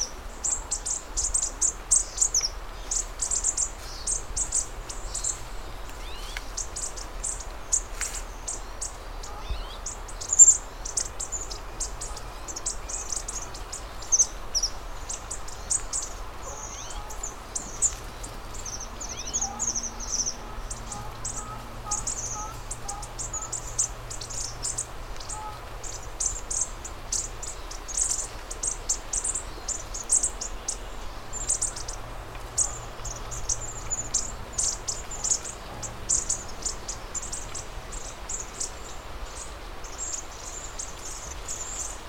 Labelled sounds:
American Bushtit (Psaltriparus minimus)
- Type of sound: call